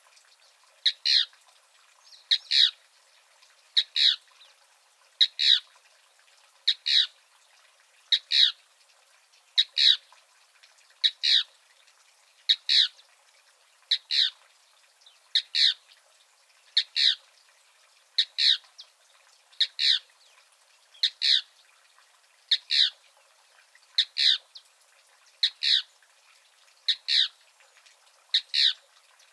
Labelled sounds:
White-browed Tapaculo (Scytalopus superciliaris)
- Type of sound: song